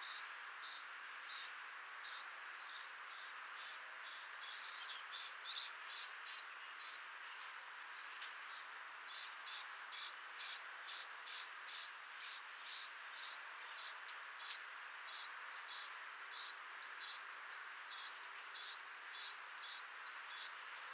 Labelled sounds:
Common Cuckoo (Cuculus canorus)
- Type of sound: begging call